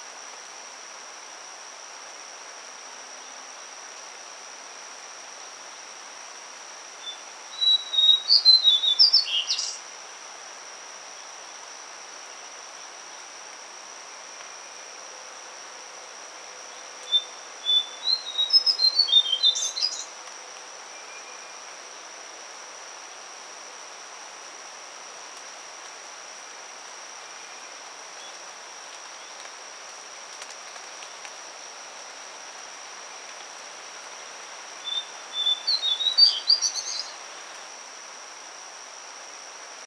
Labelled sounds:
Lesser Shortwing (Brachypteryx leucophris)
- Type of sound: song